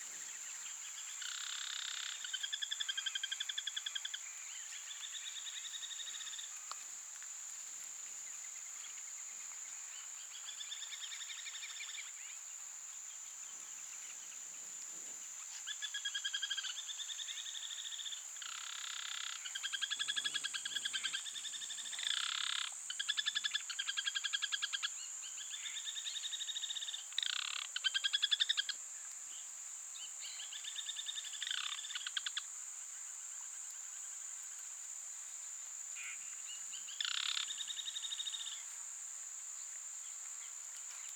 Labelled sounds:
Cinereous-breasted Spinetail (Synallaxis hypospodia)